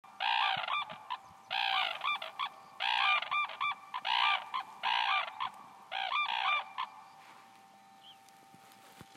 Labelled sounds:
Red-crowned Crane (Grus japonensis)
- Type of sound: call
- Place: Tsurui-mura, Akan-gun, Hokkaidō, Japan
- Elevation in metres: 30
- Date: 2018-03-05 12:30